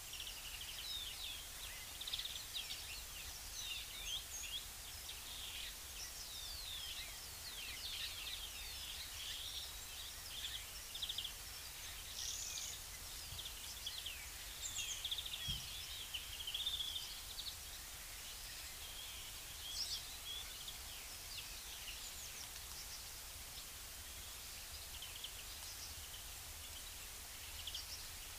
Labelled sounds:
European Greenfinch (Chloris chloris)
- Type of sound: subsong